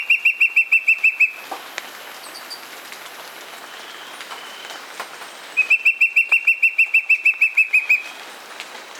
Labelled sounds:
East Amazonian Fire-eye (Pyriglena leuconota)
- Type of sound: call
- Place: WildSumaco Lodge, Hatun Sumaku, Cantón Archidona, Provincia de Napo, Ecuador
- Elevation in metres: 1700
- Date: 2019-11-06 00:00